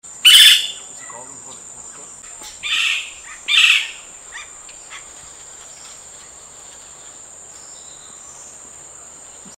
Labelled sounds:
Black-cheeked Woodpecker (Melanerpes pucherani)
- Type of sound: call
- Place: La Tirimbina Lodge, Costa Rica
- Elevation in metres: 150
- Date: 2012-07-11
- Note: a group of three birds moving in the understory of open woodland